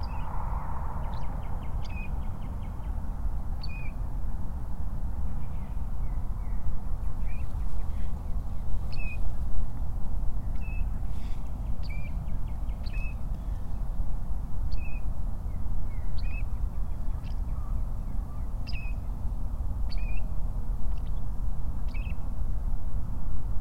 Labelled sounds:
Northern Shrike (Lanius borealis)
- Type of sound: call